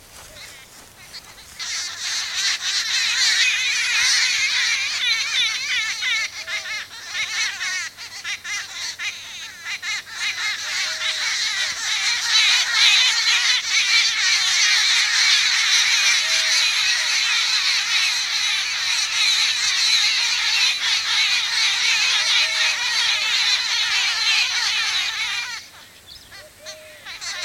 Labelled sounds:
Large Grey Babbler (Argya malcolmi)
- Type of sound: call
- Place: Keoladeo National Park, Rajasthan, India
- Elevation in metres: 180
- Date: 1986-02-20 12:45